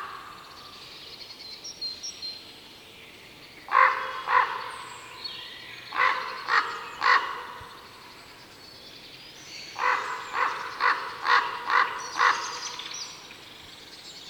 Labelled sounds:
Northern Raven (Corvus corax)